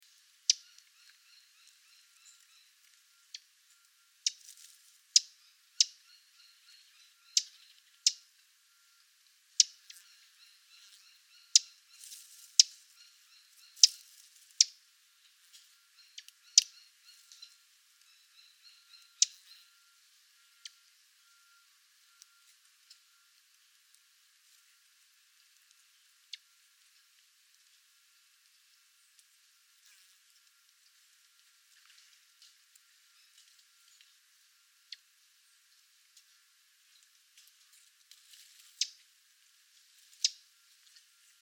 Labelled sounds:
Lincoln's Sparrow (Melospiza lincolnii)
- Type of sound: call
- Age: adult
- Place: San Bernardino National Wildlife Refuge, Cochise County, Arizona, United States
- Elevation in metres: 1100
- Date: 2020-09-30 10:33
- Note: calling while feeding on seeding grass a meter off the ground; migrant or wintering bird; different from the one recorded earlier